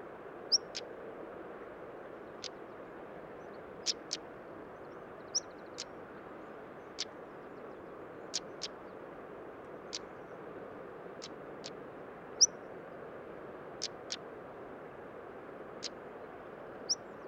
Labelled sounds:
European Stonechat (Saxicola rubicola)
- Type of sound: call